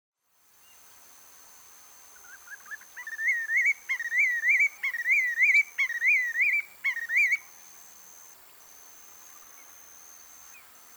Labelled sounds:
Willet (Tringa semipalmata)
- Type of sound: call, flight call
- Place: Flamingo Campground, Everglades National Park, Florida, United States
- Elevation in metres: 0
- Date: 2014-07-04 09:55
- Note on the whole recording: pair, mostly in flight, along the shore of Florida Bay